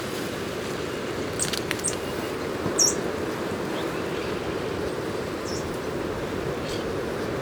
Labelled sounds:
Diamantina Sabrewing (Campylopterus diamantinensis)
- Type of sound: flight call
- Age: adult
- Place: Trilha do Pico da Lapinha, Lapinha da Serra-MG, Minas Gerais, Brazil
- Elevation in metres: 1430
- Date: 2022-03-03 10:00